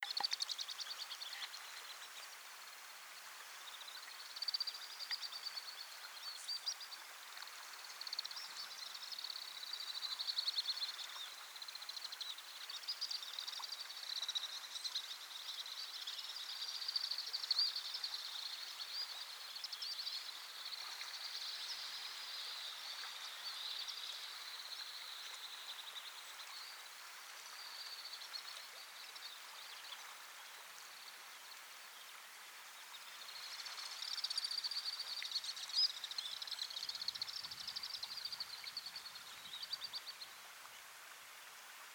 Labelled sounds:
Alpine Swift (Tachymarptis melba)
- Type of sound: call
- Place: Vallon-Pont-d'Arc, Ardèche, Auvergne-Rhône-Alpes, France
- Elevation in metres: 70
- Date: 2017-08-06 06:30
- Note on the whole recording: Colony on a cliff above the Ardèche river at sunrise